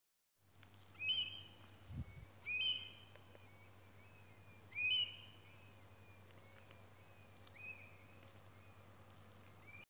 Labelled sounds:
Eurasian Stone-curlew (Burhinus oedicnemus)
- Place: Longepierre, Saône-et-Loire, Bourgogne-Franche-Comté, France
- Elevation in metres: 180
- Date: 2020-08-27 23:30
- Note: Recording sent by a friend. In the middle of the night in a village, near à river. I think I have found it but the friend has a doubt. Can you confirm ?